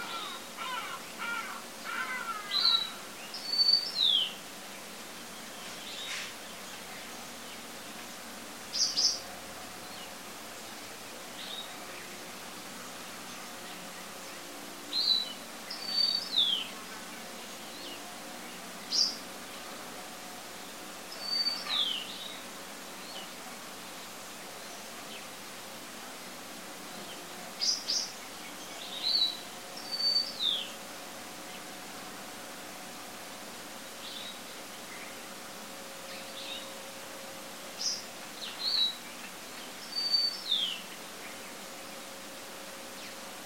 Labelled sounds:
Cape Wagtail (Motacilla capensis)
- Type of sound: song
- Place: Addo Elephant National Park, Western District, Eastern Cape, South Africa
- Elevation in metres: 220
- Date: 2015-01-17 11:00
- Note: Bird seen calling from a lawn near a dwelling